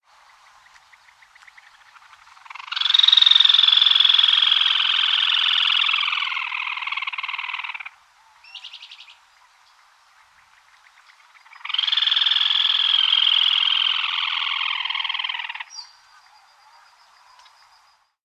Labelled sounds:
Rufous-sided Crake (Laterallus melanophaius)
- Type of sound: song
- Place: Villa Rica Coffee plantations, Pasco, Peru
- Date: 2008-08-02 12:30
- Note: ID certainty 100%. (Archiv. tape 536 side A track 26 seq. A)